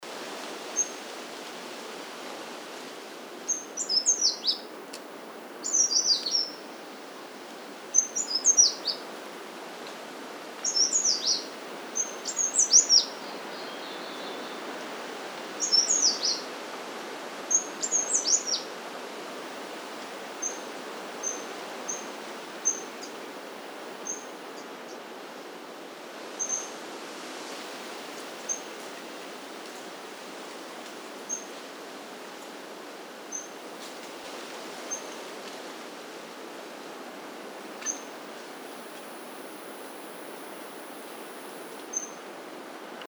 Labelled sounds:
Ashy-throated Warbler (Phylloscopus maculipennis)
- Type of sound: call, song
- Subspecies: maculipennis
- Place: Mt Bidoup peak, Vietnam
- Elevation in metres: 2200
- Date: 2014-03-06 06:45